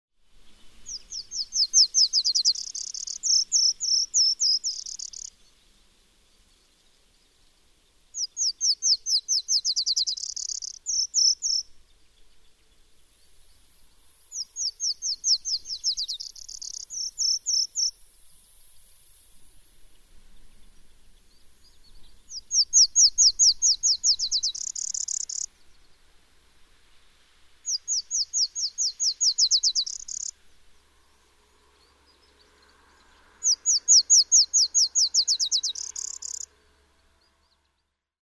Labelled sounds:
Stripe-throated Jery (Neomixis striatigula)
- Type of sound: song
- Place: Ifaty salt pans, Toliara, Madagascar
- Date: 2012-10-16 11:00